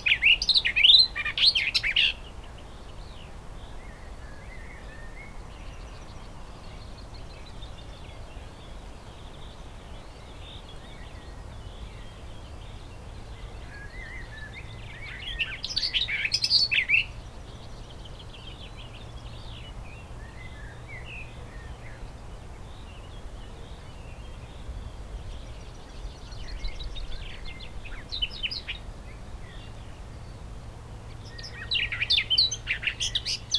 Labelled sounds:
Barred Warbler (Curruca nisoria)
- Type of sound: song